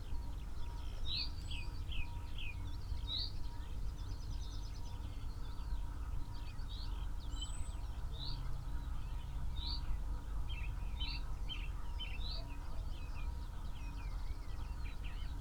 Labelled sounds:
Song Thrush (Turdus philomelos)
- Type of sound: song